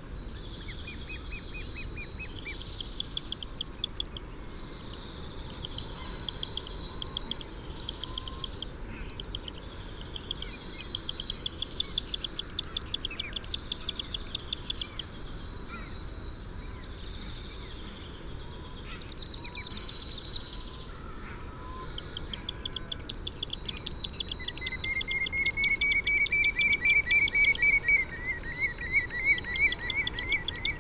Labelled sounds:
Common Sandpiper (Actitis hypoleucos)